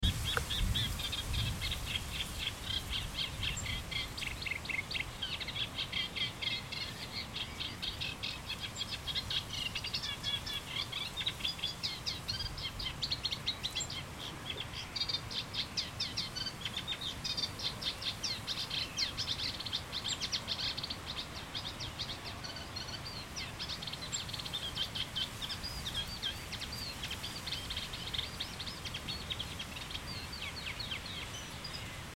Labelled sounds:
Eurasian Reed Warbler (Acrocephalus scirpaceus)
- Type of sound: song
- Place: Fysingen, Uppland, Sweden
- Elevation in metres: 0
- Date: 2008-06-08 8:35